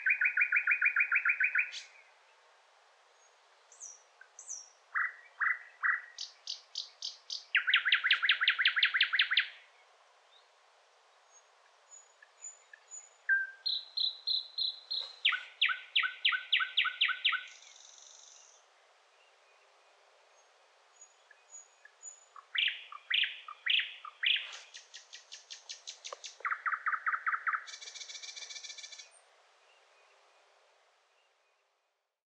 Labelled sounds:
Thrush Nightingale (Luscinia luscinia)
- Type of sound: song